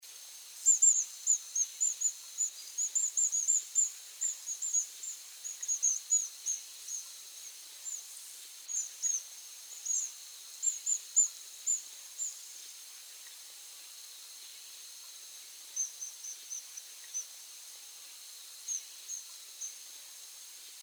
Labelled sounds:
Kandt's Waxbill (Estrilda kandti)
- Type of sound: call, flight call
- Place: Mgahinga National Park, Kisoro, Uganda
- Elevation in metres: 2400
- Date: 2015-02-24 15:43